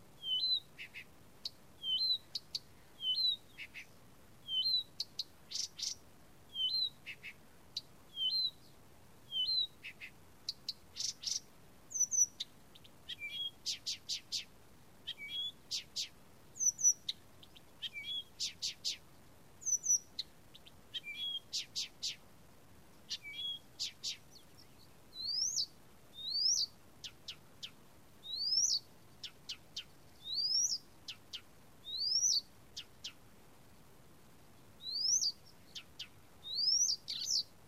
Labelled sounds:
Blyth's Reed Warbler (Acrocephalus dumetorum)
- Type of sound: song